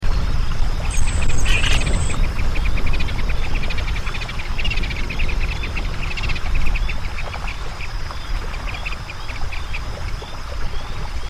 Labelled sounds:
Sharp-tailed Grass Tyrant (Culicivora caudacuta)
- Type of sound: song
- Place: Cristalina, Goiás, Brazil
- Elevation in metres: 980
- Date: 2009-09-13 09:00